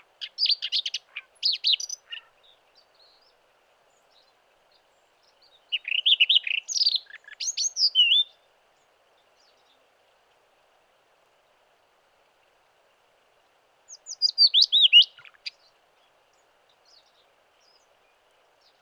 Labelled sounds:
Siberian Rubythroat (Calliope calliope)
- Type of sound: song